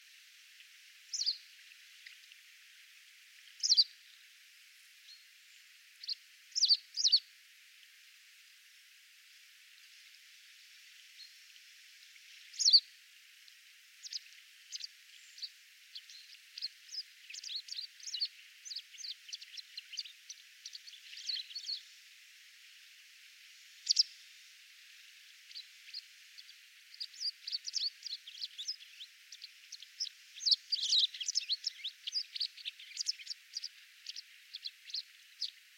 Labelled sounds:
White Wagtail (Motacilla alba)
- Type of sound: song
- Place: Ånstad, Ibestad, Troms, Norway
- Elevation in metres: 5
- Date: 2015-09-12 10:00
- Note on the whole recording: H6 Telinga Pro-X